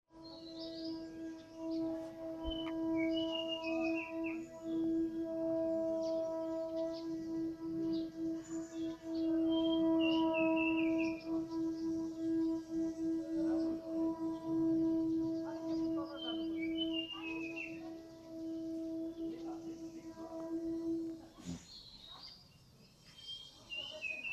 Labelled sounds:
Pale Blue Flycatcher (Cyornis unicolor)
- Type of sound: song
- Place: Tashiding, West Sikkim, India
- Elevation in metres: 1400
- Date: 2017-05-27 08:50